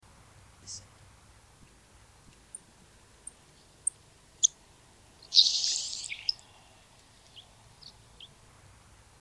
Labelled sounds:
Nelson's Sparrow (Ammospiza nelsoni)
- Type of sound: flight song
- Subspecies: subvirgatus
- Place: Scarborough Marsh, Cumberland Co., Maine, United States
- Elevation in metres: 0
- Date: 2010-06-11 19:00